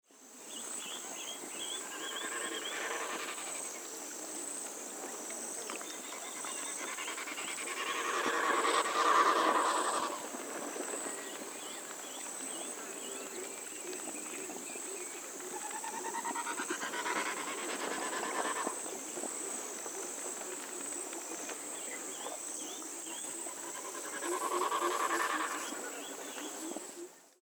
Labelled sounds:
African Snipe (Gallinago nigripennis)
- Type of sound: song
- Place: Chikuni, Bangweulu, Zambia
- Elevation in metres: 1200
- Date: 2020-07-23
- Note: display flight